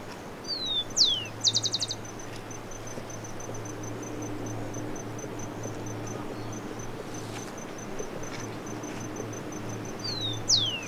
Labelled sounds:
Rufous-collared Sparrow (Zonotrichia capensis)
- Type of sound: song